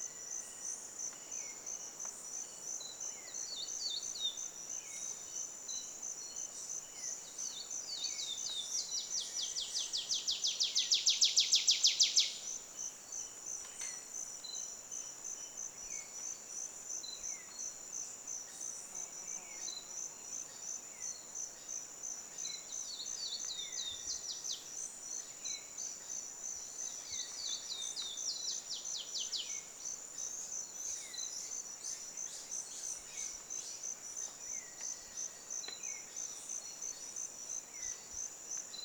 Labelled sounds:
Buff-rumped Warbler (Myiothlypis fulvicauda)
- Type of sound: song